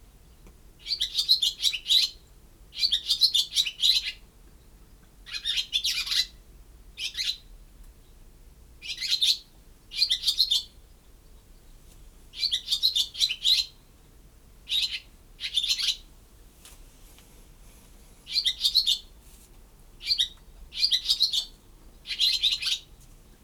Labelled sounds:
Barn Swallow (Hirundo rustica)
- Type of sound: call